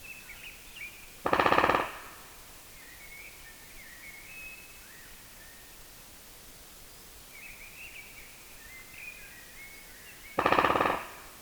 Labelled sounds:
Great Spotted Woodpecker (Dendrocopos major)
- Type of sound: drumming